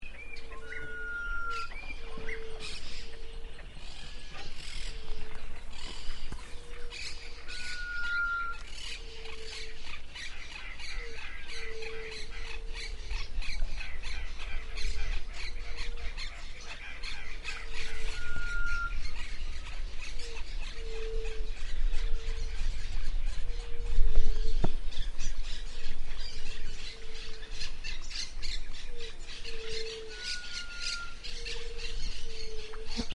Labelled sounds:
Sunbittern (Eurypyga helias)
- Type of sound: song
- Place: Pantanal Wildlife Center, MT, Brazil
- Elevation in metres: 110
- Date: 2011-09-03 14:35
- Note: Natural song given by bird strolling along riverfront. Habitat is gallery forest